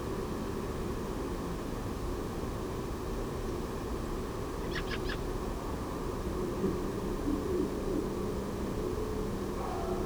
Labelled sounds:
Fieldfare (Turdus pilaris)
- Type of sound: nocturnal flight call
- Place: Premià de Mar, Spain
- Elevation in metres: 0
- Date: 2023-02-22 00:30